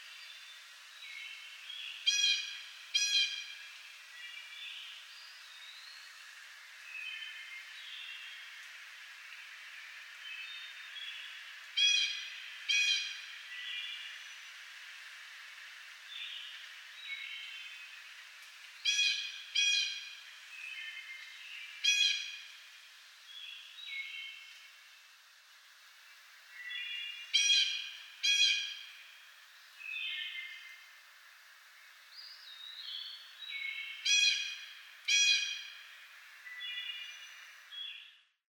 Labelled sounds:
Blue Jay (Cyanocitta cristata)
- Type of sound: call